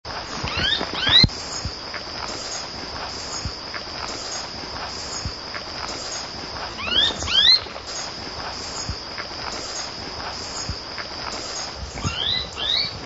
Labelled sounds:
Rufous Spinetail (Synallaxis unirufa)